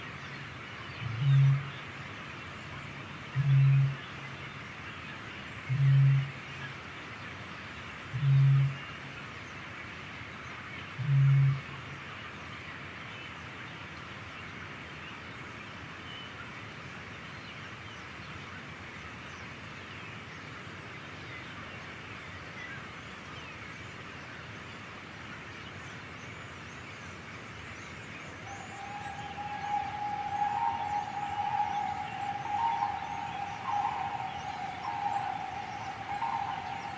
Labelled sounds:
Eurasian Bittern (Botaurus stellaris)
- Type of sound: song
- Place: Gmina Lubasz (near Krucz), Czarnków-Trzcianka County, Greater Poland Voivodeship, Poland
- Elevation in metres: 60
- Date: 2022-04-03 19:00
- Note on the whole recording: 2 males, dense reeds on fishpond (noise in the background comes from thousands of Starlings)